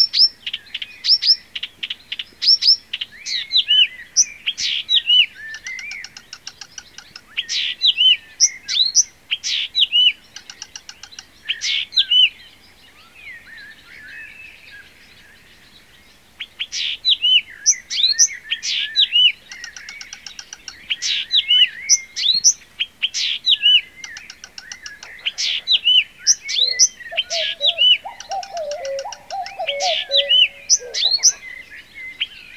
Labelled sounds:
Blyth's Reed Warbler (Acrocephalus dumetorum)
- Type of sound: song